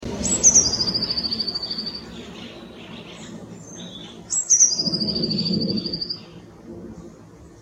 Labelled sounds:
Eurasian Blue Tit (Cyanistes caeruleus)
- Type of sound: song
- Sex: male
- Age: adult
- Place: Vallès Occidental (near Cerdanyola del Vallès), Barcelona, Catalunya, Spain
- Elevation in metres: 80
- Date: 2020-03-03 11:30